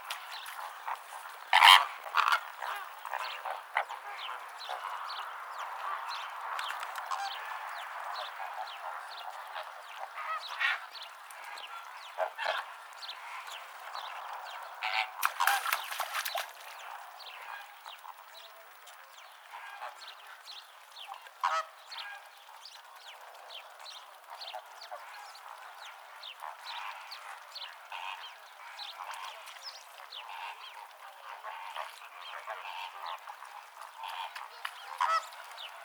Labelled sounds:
Greater Flamingo (Phoenicopterus roseus)